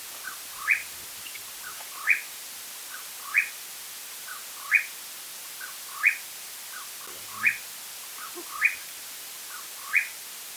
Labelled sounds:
Mexican Whip-poor-will (Antrostomus arizonae)
- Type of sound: song
- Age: adult
- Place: Green Canyon, San Bernardino National Forest (near Big Bear), San Bernardino County, California, United States
- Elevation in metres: 2300
- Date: 2021-05-12 20:00